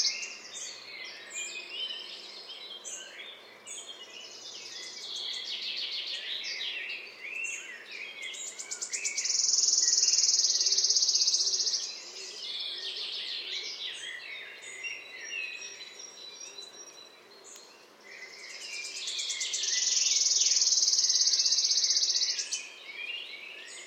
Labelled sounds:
Wood Warbler (Phylloscopus sibilatrix)
- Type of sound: song